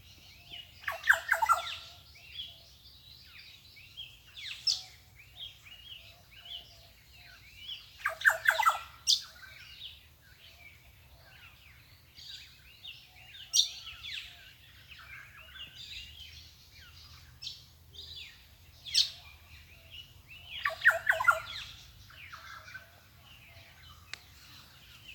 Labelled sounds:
Green Oriole (Oriolus flavocinctus)
- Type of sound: song
- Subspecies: flavocinctus
- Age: adult
- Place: East Point, Darwin Municipality, Northern Territory, Australia
- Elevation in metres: 20
- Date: 2021-10-27 07:39
- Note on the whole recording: territorial song